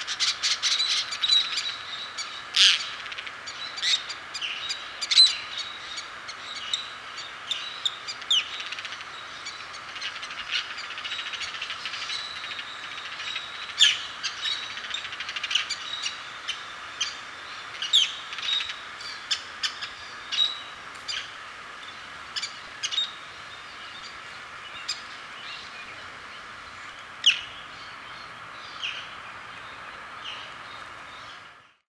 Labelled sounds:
Least Tern (Sternula antillarum)
- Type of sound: flight call